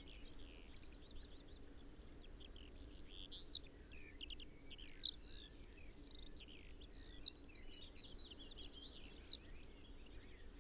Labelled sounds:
Western Yellow Wagtail (Motacilla flava)